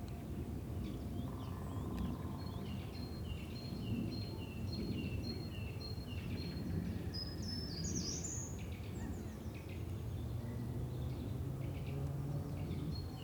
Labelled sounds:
Short-toed Treecreeper (Certhia brachydactyla)